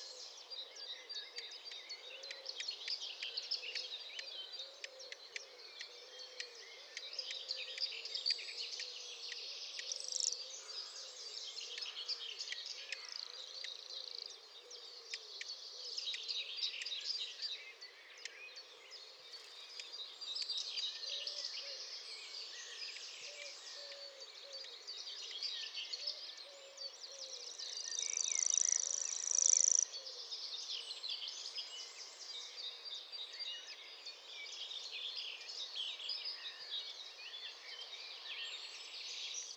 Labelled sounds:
Common Grasshopper Warbler (Locustella naevia)
- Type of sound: "tek", call, flight call
- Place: Saint-Nom-la-Bretèche, Yvelines, Île-de-France, France
- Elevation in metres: 120
- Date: 2020-05-10 06:30